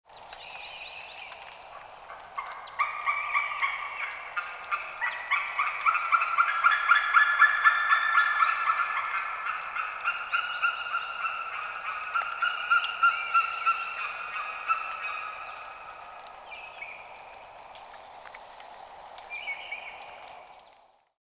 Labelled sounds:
White-tailed Eagle (Haliaeetus albicilla)
- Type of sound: song
- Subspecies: albicilla
- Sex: female, male
- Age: adult
- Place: Gmina Leszno (near Leszno), Powiat warszawski zachodni, mazowieckie, Poland
- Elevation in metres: 90
- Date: 2021-02-23 08:00
- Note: Duetting pair